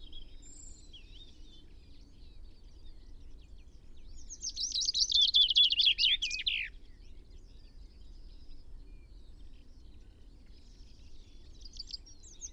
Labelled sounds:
Willow Warbler (Phylloscopus trochilus)
- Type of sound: song